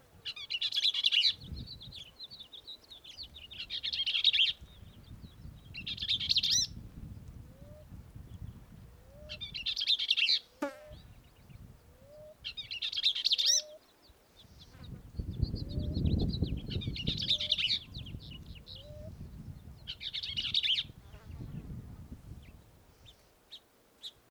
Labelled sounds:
Bell's Vireo (Vireo bellii)
- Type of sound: song